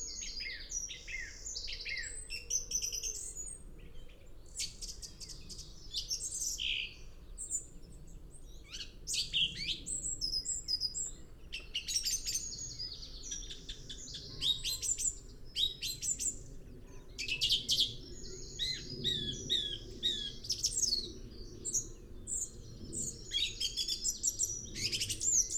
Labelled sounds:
Song Thrush (Turdus philomelos)
- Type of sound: song